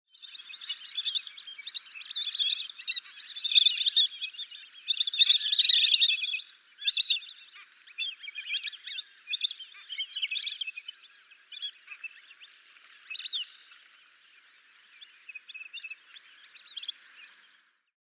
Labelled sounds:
Lesser Whistling Duck (Dendrocygna javanica)
- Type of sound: call
- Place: Near Chouldari, South Andaman County, Andaman and Nicobar Islands, India
- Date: 2017-04-23 15:00